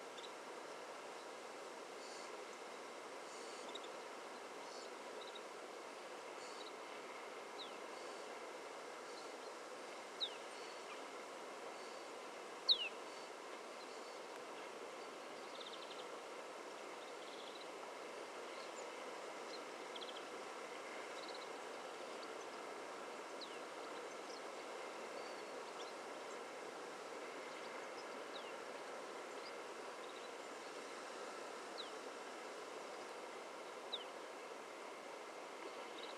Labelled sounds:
Great Tit (Parus major)
- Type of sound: flight call